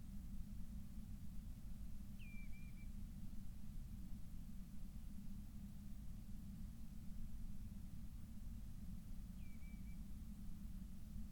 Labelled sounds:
Common Redshank (Tringa totanus)
- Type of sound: nocturnal flight call